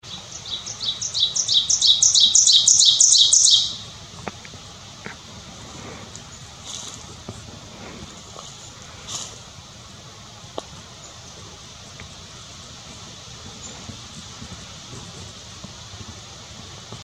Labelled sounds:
Ovenbird (Seiurus aurocapilla)
- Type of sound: song
- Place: Minnesota (near Two Harbors), Lake County, Minnesota, United States
- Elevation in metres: 200
- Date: 2016-06-28 15:11